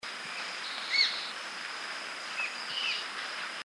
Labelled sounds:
Silvery-flanked Antwren (Myrmotherula luctuosa)
- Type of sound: call
- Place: Serra do Quengo, Usina Frei Caneca, Jaqueira, Pernambuco, Brazil
- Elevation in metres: 750
- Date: 2003-10-03 7:02
- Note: DCB 458-7g